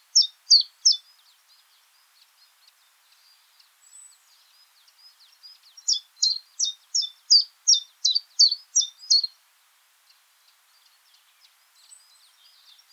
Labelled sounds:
Common Chiffchaff (Phylloscopus collybita)
- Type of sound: song